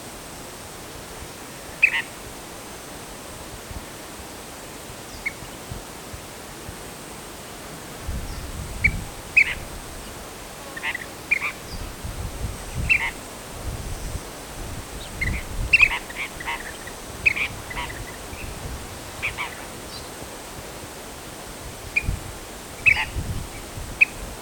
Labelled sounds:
Ash-throated Flycatcher (Myiarchus cinerascens)
- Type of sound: call